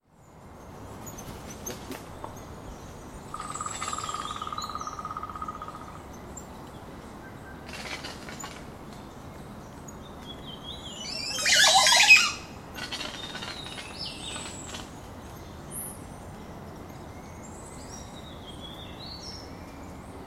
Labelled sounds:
Montezuma Oropendola (Psarocolius montezuma)
- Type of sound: song
- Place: Santuario Bosque de Niebla, Mexico
- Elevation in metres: 1400
- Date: 2017-03-21 9:50